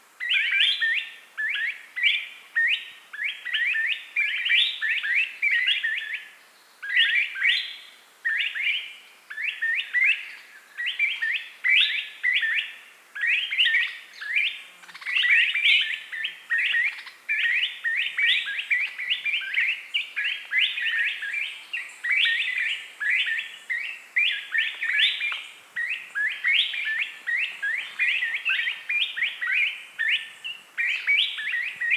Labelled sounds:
Blue-backed Manakin (Chiroxiphia pareola)
- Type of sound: chorus